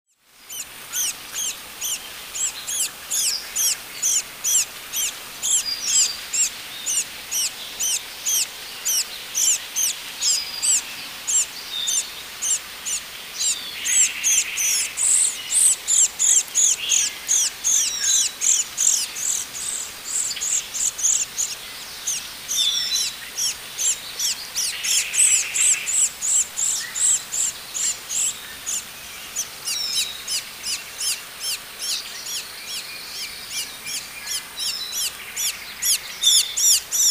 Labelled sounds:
Vermilion Flycatcher (Pyrocephalus obscurus)
- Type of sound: begging call
- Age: juvenile
- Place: by bridge on Bridge Road, Tubac, Arizona, United States
- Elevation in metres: 1000
- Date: 2019-07-22 10:10
- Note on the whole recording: begging full-size juvenile